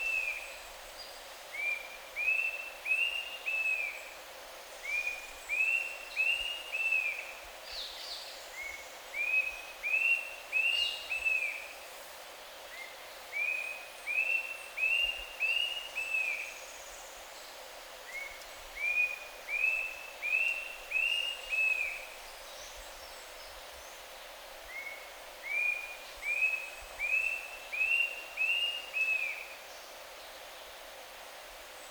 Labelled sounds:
Grey-hooded Attila (Attila rufus)
- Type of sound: song